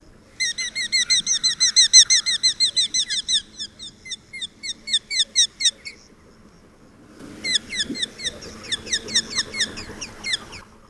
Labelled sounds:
Eurasian Hobby (Falco subbuteo)
- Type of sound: flight call
- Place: Località Poderone, Magliano in Toscana, Grosseto, Italy
- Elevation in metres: 120
- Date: 2009-09-02 19:00
- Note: One adult bird calls first, then a fledged young answers